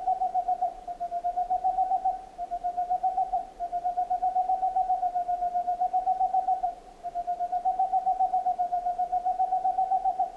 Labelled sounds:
Boreal Owl (Aegolius funereus)